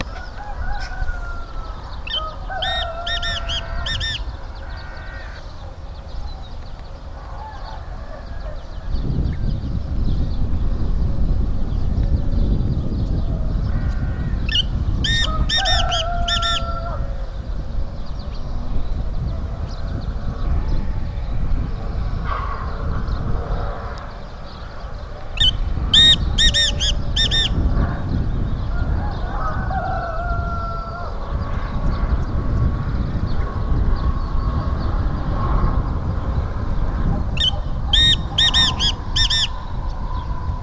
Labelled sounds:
Black Francolin (Francolinus francolinus)
- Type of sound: song
- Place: Kolossi, Limassol, Cyprus
- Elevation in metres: 60
- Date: 2018-05-28 05:30